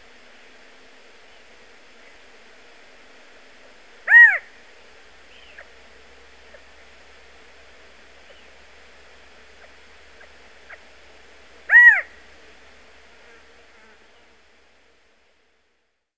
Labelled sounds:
California Quail (Callipepla californica)
- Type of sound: call